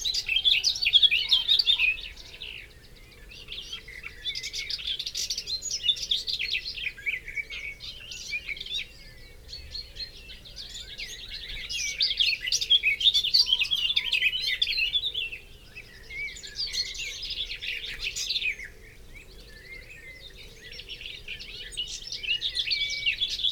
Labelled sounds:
Garden Warbler (Sylvia borin)
- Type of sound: song